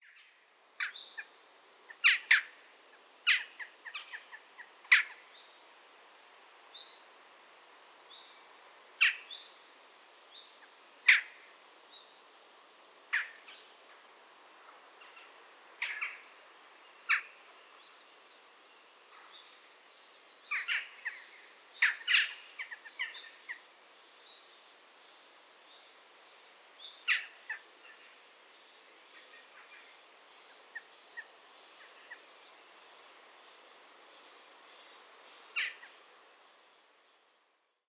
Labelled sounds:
Western Jackdaw (Coloeus monedula)
- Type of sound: call
- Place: Arrondissement de Rouen (near Jumièges), Seine-Maritime, Normandie, Abbaye de Jumièges, France
- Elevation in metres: 10
- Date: 2022-05-20 17:18
- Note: Tascam DR05X and Dodotronic parabole. Thanks to the Abbaye de Jumièges (76)